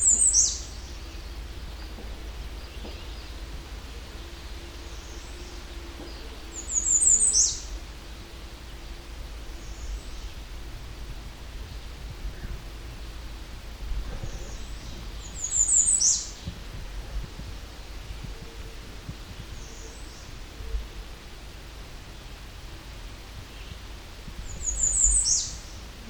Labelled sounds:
American Redstart (Setophaga ruticilla)
- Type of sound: song